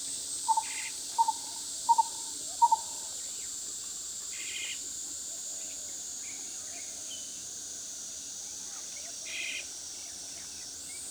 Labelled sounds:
Lesser Coucal (Centropus bengalensis)
- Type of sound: song